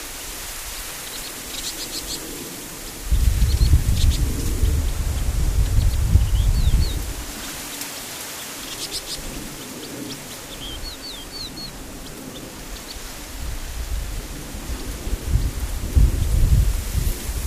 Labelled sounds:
Vinous-throated Parrotbill (Sinosuthora webbiana)
- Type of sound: call